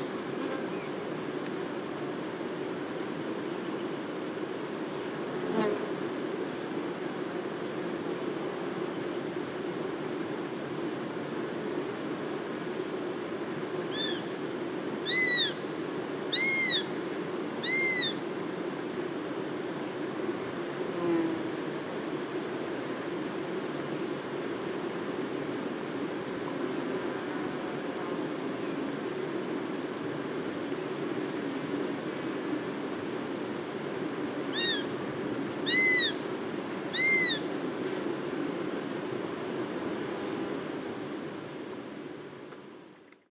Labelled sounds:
Eurasian Sparrowhawk (Accipiter nisus)
- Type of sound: call